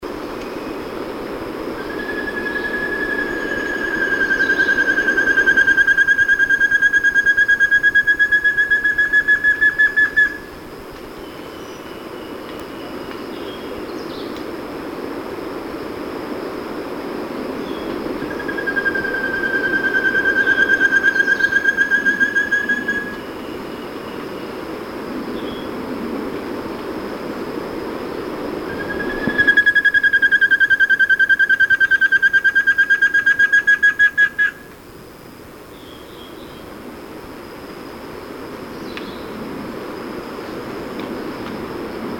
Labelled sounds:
Black-headed Antthrush (Formicarius nigricapillus)
- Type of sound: song
- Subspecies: destructus
- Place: Santo Domingo: Loma Panecillo, Ecuador
- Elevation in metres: 700
- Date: 1991-10-16